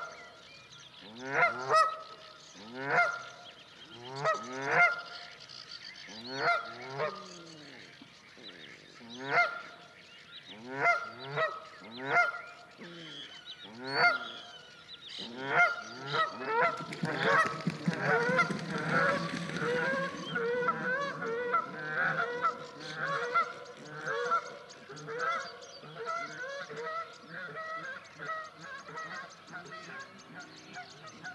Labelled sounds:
Canada Goose (Branta canadensis)
- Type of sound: call